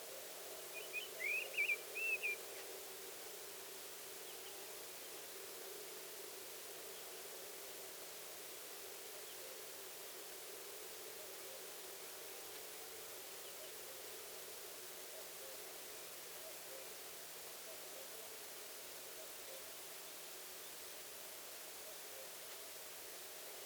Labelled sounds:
Mistle Thrush (Turdus viscivorus)
- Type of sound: song, complex song
- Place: Arrondissement de Carpentras (near Bédoin), Vaucluse, Provence-Alpes-Côte d'Azur, France
- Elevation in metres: 1800
- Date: 2022-05-01 07:30